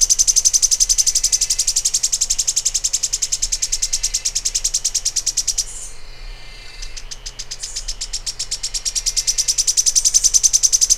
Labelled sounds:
Sharp-tailed Streamcreeper (Lochmias nematura)